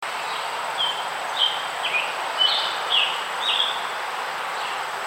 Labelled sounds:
Scarlet Tanager (Piranga olivacea)
- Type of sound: song
- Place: Lake Wallenpuapak House, Pike County, Pennsylvania, United States
- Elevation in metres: 380
- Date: 2018-08-05 12:01